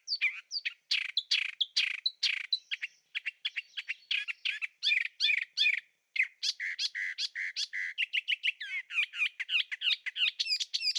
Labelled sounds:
Thick-billed Warbler (Arundinax aedon)
- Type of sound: song